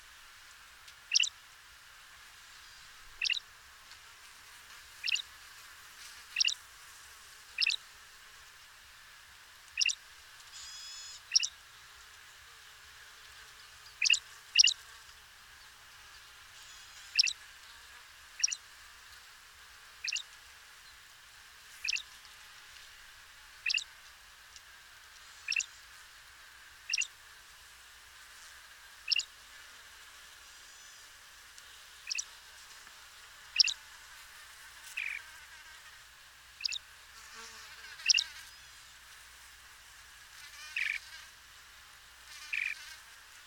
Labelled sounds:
Loggerhead Shrike (Lanius ludovicianus)
- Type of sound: song
- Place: San Pablo Etla, San Pablo Etla, Oaxaca, Mexico
- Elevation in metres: 1700
- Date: 2020-12-05 11:30